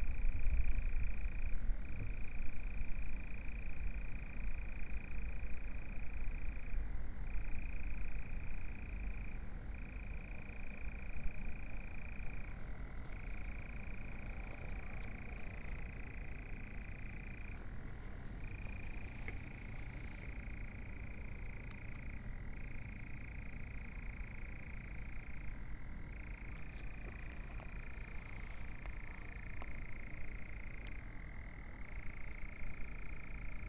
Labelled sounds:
European Nightjar (Caprimulgus europaeus)
- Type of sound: song